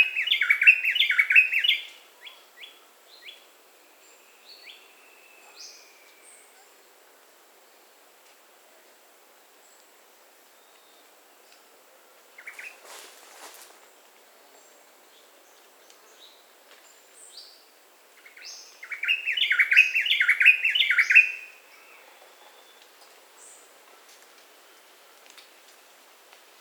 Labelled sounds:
Grey Wren (Cantorchilus griseus)
- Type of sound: song